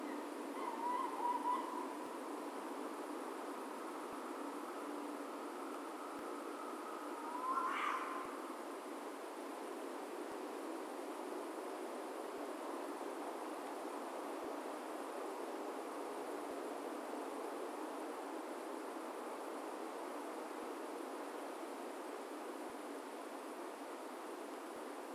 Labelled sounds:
Tawny Owl (Strix aluco)
- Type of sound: call, song
- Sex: female, male
- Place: Siebentischwald, Augsburg, Bavarian Swabia, Bavaria, Germany
- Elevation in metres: 500
- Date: 2014-09-04 21:00
- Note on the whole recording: in mixed forest - sound was trapped >> call female --- call, song male This is "PART 2" of 3 from this bird-ID ...( "PART 1 is XC195254 and "PART 3" is XC195256 )